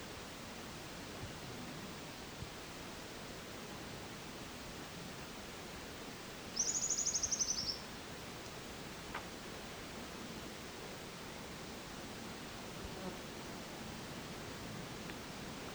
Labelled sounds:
White-browed Gnatcatcher (Polioptila bilineata)
- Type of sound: song